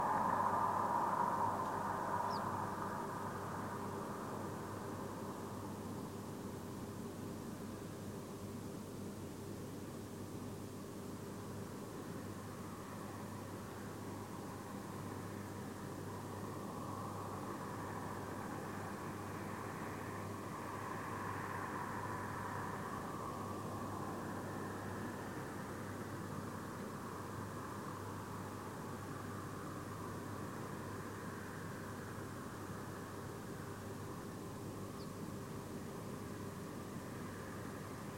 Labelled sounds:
Western Yellow Wagtail (Motacilla flava)
- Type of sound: flight call
- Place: Salisbury, Wiltshire, England, United Kingdom
- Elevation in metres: 60
- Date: 2018-08-22 01:54